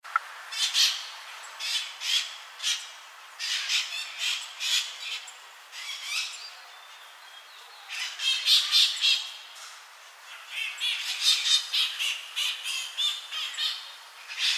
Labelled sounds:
White-eyed Parakeet (Psittacara leucophthalmus)
- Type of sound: Courtship Call
- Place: Brasil/Rio de Janeiro/Rio de Janeiro/Rua Oito de dezembro, Brazil
- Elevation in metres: 26
- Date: 2012-03-04 11:37
- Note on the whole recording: Two pairs in courtship